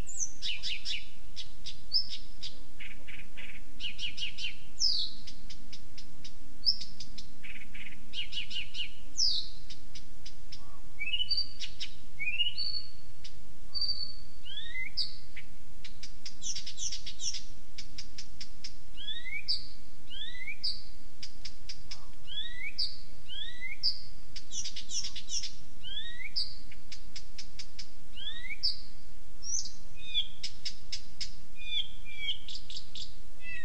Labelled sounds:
Blyth's Reed Warbler (Acrocephalus dumetorum)
- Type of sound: song